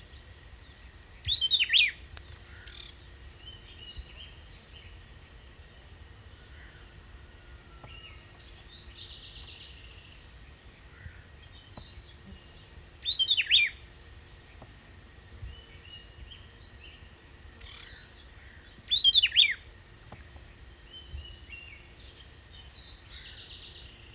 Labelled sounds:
Rufous-breasted Wren (Pheugopedius rutilus)